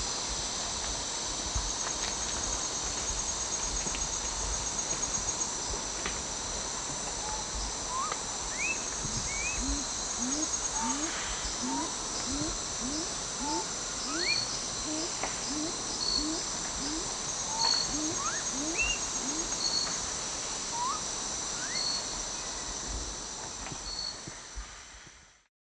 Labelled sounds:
Great Curassow (Crax rubra)
- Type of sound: call